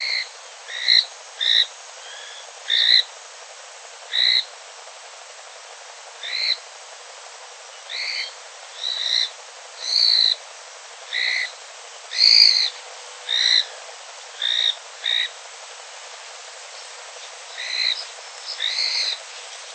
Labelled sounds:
White-eared Barbet (Stactolaema leucotis)
- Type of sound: call
- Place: Sodwana Bay, South Africa
- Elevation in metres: 50
- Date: 2014-05-06 08:00